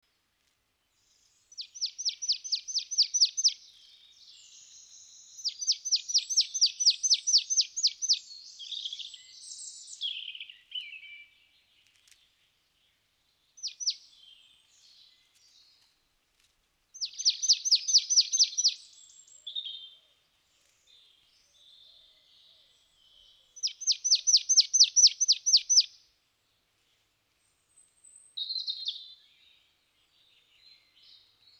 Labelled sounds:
Marsh Tit (Poecile palustris)
- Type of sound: song
- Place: Forêt Domaniale de Rambouillet (near Saint-Léger-en-Yvelines), Yvelines, Île-de-France, France
- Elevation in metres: 160
- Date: 1993-03-12 09:30